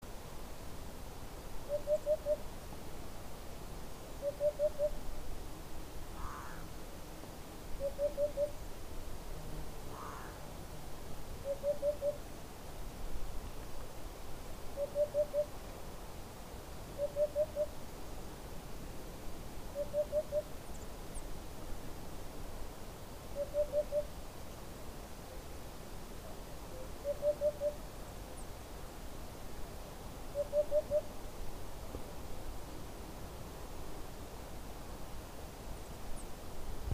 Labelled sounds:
Eurasian Hoopoe (Upupa epops)
- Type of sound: song
- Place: Sierra de Segura, Jaén, Andalucía, Spain
- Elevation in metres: 1200
- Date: 2020-05-02 09:15